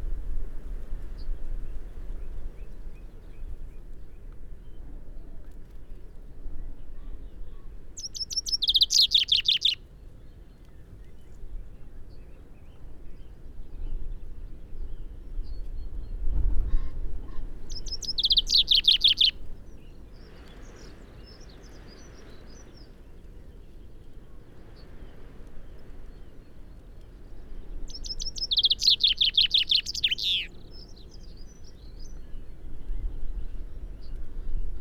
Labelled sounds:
Common Chaffinch (Fringilla coelebs)